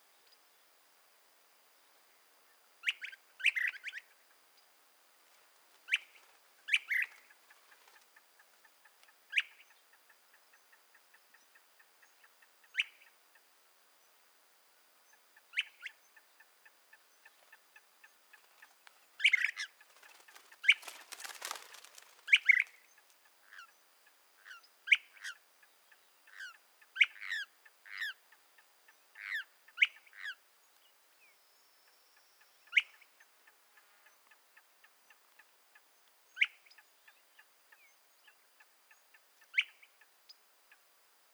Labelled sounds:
Brown-crested Flycatcher (Myiarchus tyrannulus)
- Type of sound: call